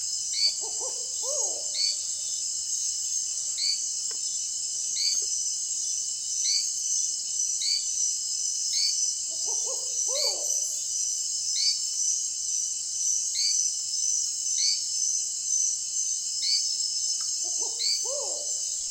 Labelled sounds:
Black-banded Owl (Strix huhula)
- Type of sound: song
- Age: adult
- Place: Cidelândia, Reserva da Suzano, Maranhão: BR, Brazil
- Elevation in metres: 320
- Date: 2022-12-03 19:09
- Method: in the hand